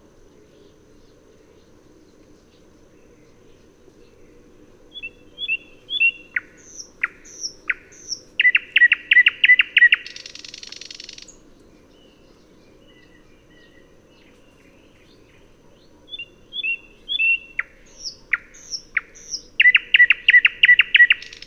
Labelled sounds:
Thrush Nightingale (Luscinia luscinia)
- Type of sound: song